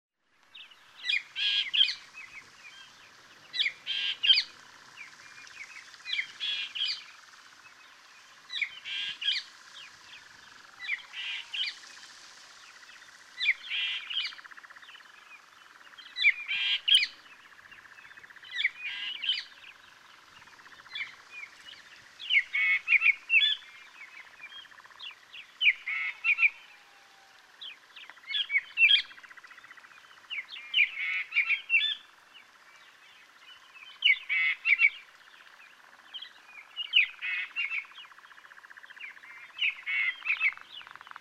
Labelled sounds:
Fork-tailed Drongo (Dicrurus adsimilis)